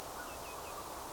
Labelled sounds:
Common Greenshank (Tringa nebularia)
- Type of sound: nocturnal flight call
- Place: bernissart, Belgium
- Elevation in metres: 20
- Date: 2020-09-01 01:00
- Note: Sounds trap EM172 + ZOOM H5. +10dB, HP Filter -6 dB 2000HZ. Noisy due to the traffic on a highway located at 2.5km !